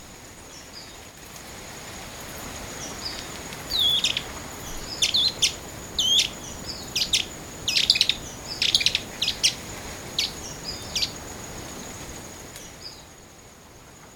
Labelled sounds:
Tawny-crowned Pygmy Tyrant (Euscarthmus meloryphus)
- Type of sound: song
- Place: Pilcomayo, Formosa, Argentina
- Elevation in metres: 80
- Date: 2018-04-19 14:30
- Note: Registro en monte chaqueño cerca de la zona de acampe de Estero Poí. Registration in the Chaco forest near the Estero Poí camping area